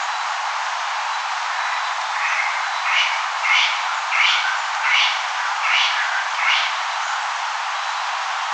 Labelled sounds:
Scaly Spurfowl (Pternistis squamatus)
- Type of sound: song
- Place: Agoro Agu Forest Reserve, Lamwo, Northern Region, Uganda
- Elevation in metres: 2100
- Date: 2016-08-10 07:30
- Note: Grassland with flat-top acacias near montane forest . Yellow-necked Spurfowl?